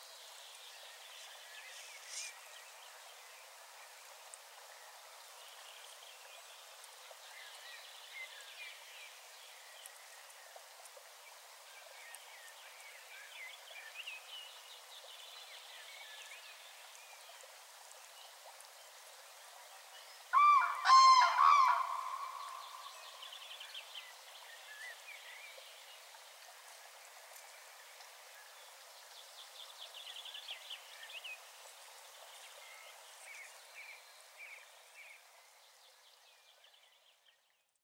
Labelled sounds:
Common Crane (Grus grus)
- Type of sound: call